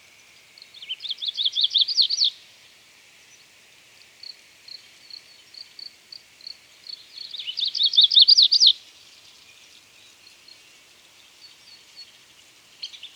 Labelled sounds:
Virginia's Warbler (Leiothlypis virginiae)
- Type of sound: song
- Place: Guadalupe Mountains National Park, Texas, United States
- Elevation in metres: 2000
- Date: 2011-06-16 11:47